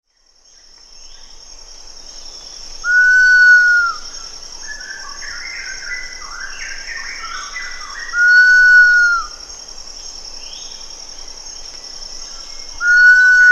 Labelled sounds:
Giant Pitta (Hydrornis caeruleus)
- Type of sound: song
- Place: Danum Valley, Sabah, Borneo, Malaysia
- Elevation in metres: 300